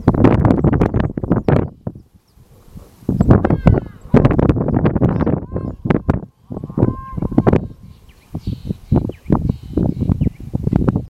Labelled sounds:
Grey Crowned Crane (Balearica regulorum)
- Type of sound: call
- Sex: female, male
- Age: juvenile
- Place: Amahlathi Local Municipality, Amatole, Eastern Cape, South Africa
- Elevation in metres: 1400
- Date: 2015-05-31 14:00
- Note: Calls given by a group of three birds, including two adults and one immature bird. Apologies for the wind disturbance